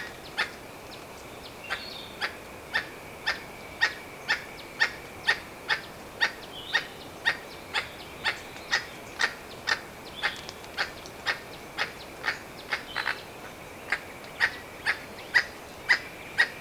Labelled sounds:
White-throated Toucanet (Aulacorhynchus albivitta)